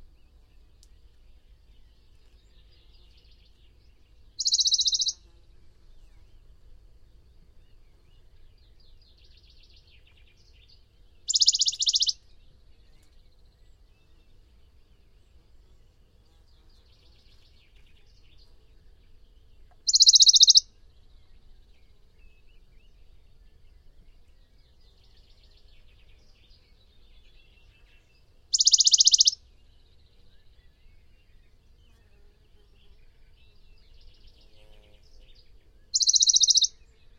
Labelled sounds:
Western Bonelli's Warbler (Phylloscopus bonelli)
- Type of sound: song